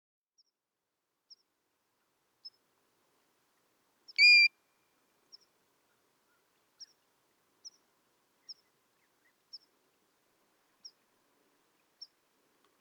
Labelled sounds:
European Golden Plover (Pluvialis apricaria)
- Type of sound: alarm call
- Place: Norrbottens län, Sweden
- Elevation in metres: 400
- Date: 2015-07-17 04:29